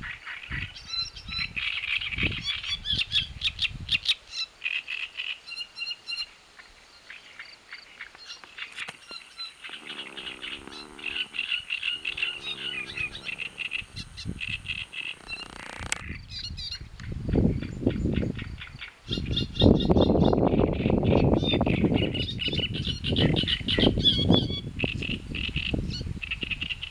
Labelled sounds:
Great Reed Warbler (Acrocephalus arundinaceus)
- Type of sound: song